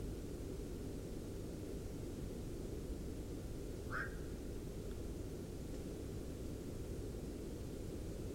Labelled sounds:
Black-crowned Night Heron (Nycticorax nycticorax)
- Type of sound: nocturnal flight call
- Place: Avignon, Vaucluse, Provence-Alpes-Côte d'Azur, France
- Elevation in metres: 20
- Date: 2020-04-11 00:46